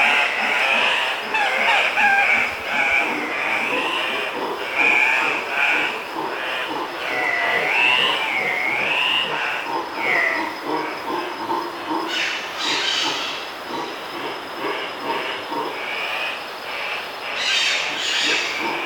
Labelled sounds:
Andean Cock-of-the-rock (Rupicola peruvianus)